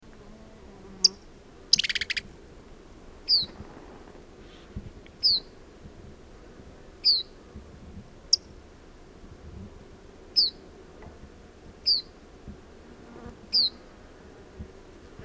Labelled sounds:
Pine Bunting (Emberiza leucocephalos)
- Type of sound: call
- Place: Shukrino RC, Khanty-Mansiyskiy Autonomous Okrug, Russia, Russian Federation
- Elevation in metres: 100
- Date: 2009-06-18 20:54
- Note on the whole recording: Magnificent bird! Perched male at 10m away. Some calls seem different from E. citrinella, for instance the decreasing 'tscheeu' call